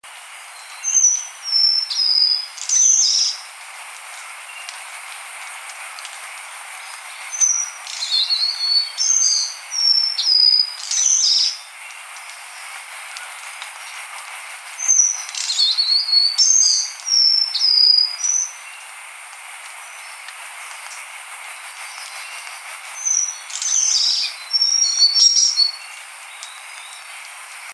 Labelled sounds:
White-gorgeted Flycatcher (Anthipes monileger)
- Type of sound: song
- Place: Bach Ma, Vietnam
- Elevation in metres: 1200
- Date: 2009-03-05